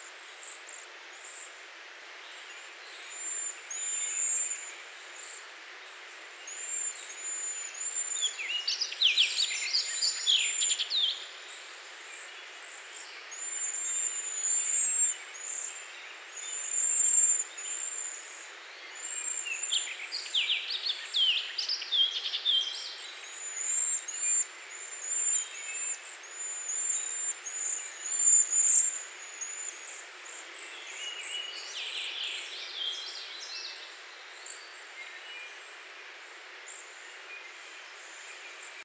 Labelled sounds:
Cedar Waxwing (Bombycilla cedrorum)
- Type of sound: call